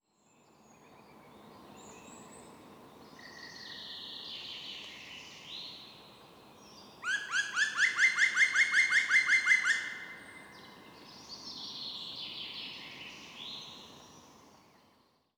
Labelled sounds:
Black Woodpecker (Dryocopus martius)
- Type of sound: flight call, song
- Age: adult
- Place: Tychy, Tychy, Silesian Voivodeship, Poland
- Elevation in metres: 280
- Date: 2023-05-02 07:45
- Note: Beech forest